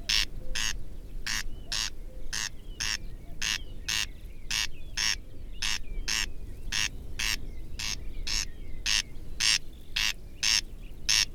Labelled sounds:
Corn Crake (Crex crex)
- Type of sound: song